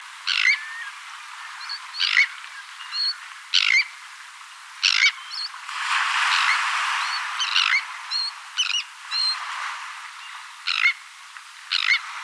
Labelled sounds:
Sandwich Tern (Thalasseus sandvicensis)
- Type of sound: begging call, call
- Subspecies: sandvicensis
- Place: Dingle harbour, Kerry, Ireland
- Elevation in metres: 20
- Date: 2013-08-26 17:32
- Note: adult birds calling with young birds begging (shrieking calls)